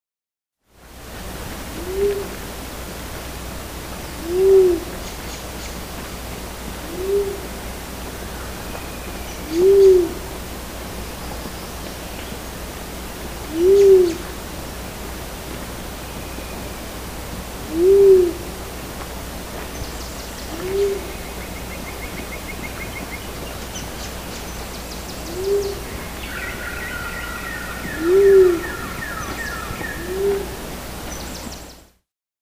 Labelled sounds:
White-bibbed Fruit Dove (Ptilinopus rivoli)
- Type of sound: call
- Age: adult
- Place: Below Tari Gap, Southern Highlands Province, Papua New Guinea
- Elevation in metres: 2400
- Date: 1993-10-07 07:20
- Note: Amplified